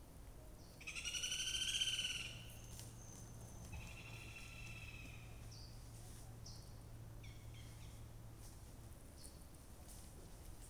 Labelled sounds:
Rufous Woodpecker (Micropternus brachyurus)
- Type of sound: call, song
- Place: Fuzhou, Fujian, China
- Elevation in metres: 70
- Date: 2023-01-18 17:36